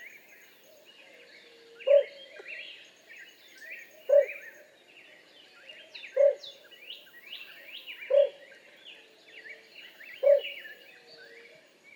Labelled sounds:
Russet-crowned Motmot (Momotus mexicanus)
- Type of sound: call